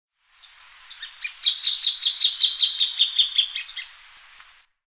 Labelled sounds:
Plain Thornbird (Phacellodomus inornatus)
- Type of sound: song
- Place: Casa Maria, Carabobo 700 -, Venezuela
- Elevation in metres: 750
- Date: 2003-07-22 08:30